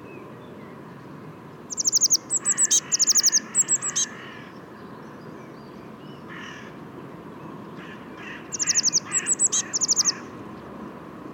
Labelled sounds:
Eurasian Blue Tit (Cyanistes caeruleus)
- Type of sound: song